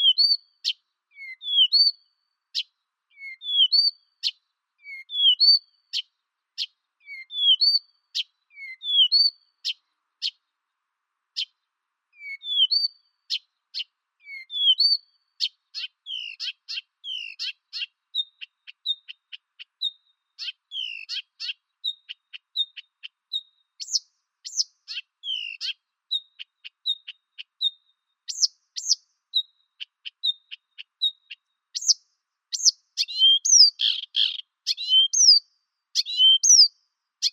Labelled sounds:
Blyth's Reed Warbler (Acrocephalus dumetorum)
- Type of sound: song